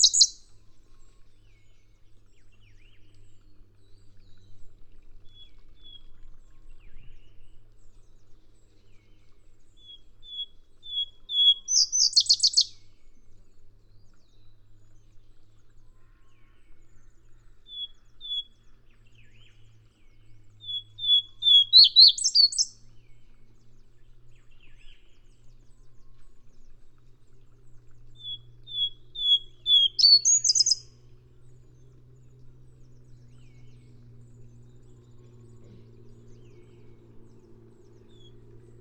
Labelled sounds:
Indian Blue Robin (Larvivora brunnea)
- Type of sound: song